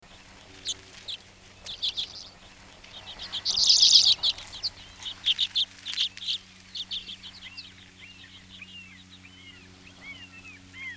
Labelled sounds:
Arctic Redpoll (Acanthis hornemanni)
- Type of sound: song
- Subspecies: exilipes
- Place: Derby Creek, Council Road, Nome Census Area, Alaska, United States
- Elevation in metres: 10
- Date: 2013-05-24 09:15
- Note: Natural vocalizations; song in flight from one of three birds flying over a small drainage filled with willows and surrounded by tundra